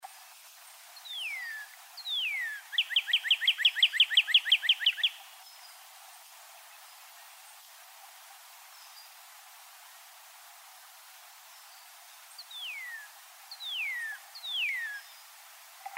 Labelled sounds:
Northern Cardinal (Cardinalis cardinalis)
- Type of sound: song
- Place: Bear Creek, Oakland County, Michigan, United States
- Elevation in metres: 300
- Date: 2016-03-19 11:00